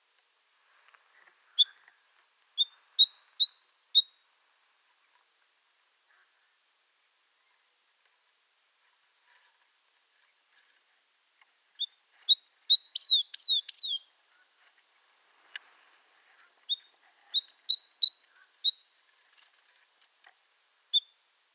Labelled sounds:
Abert's Towhee (Melozone aberti)